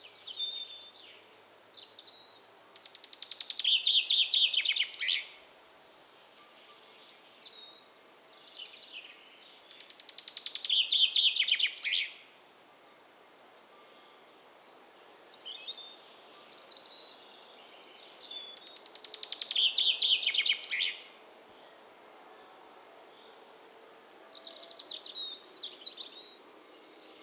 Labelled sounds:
Common Chaffinch (Fringilla coelebs)
- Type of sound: song